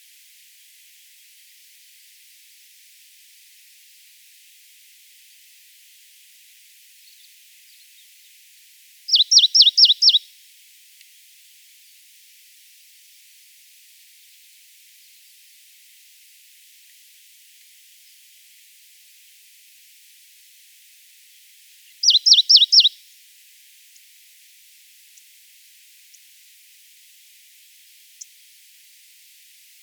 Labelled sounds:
Dusky Warbler (Phylloscopus fuscatus)
- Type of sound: song